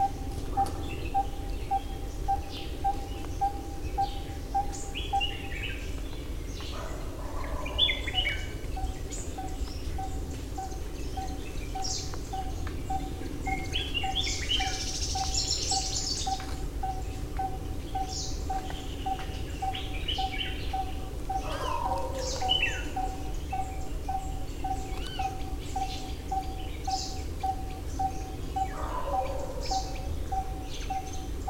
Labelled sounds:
Coppersmith Barbet (Psilopogon haemacephalus)